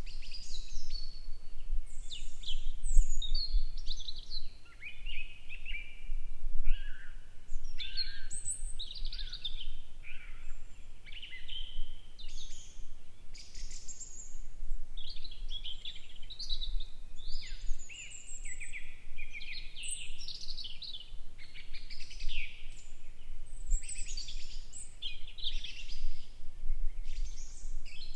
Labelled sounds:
Song Thrush (Turdus philomelos)
- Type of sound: song